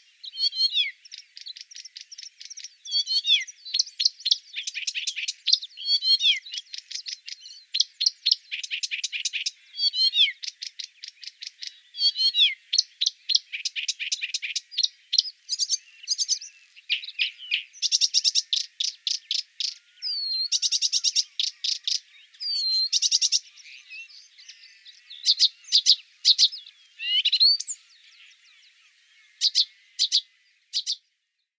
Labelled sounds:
Blyth's Reed Warbler (Acrocephalus dumetorum)
- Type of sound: song